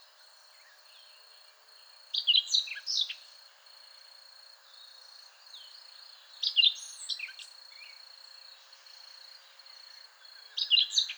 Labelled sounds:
Orange-billed Nightingale-Thrush (Catharus aurantiirostris)
- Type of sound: song